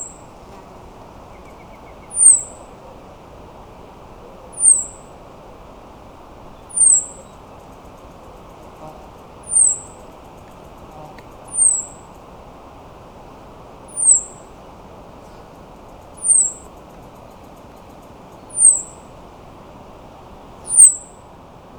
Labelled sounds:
Cirl Bunting (Emberiza cirlus)
- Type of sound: alarm call